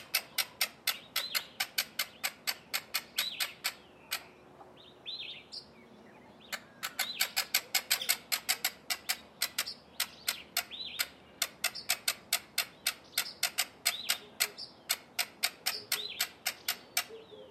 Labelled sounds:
Southern Boubou (Laniarius ferrugineus)
- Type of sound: alarm call